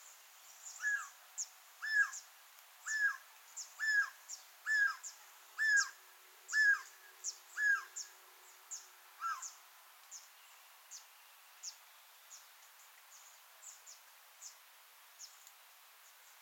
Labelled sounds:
Great Spotted Cuckoo (Clamator glandarius)
- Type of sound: song
- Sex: male
- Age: adult
- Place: Quelfes, Olhão, Faro, Portugal
- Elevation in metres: 10
- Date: 2021-03-23 10:00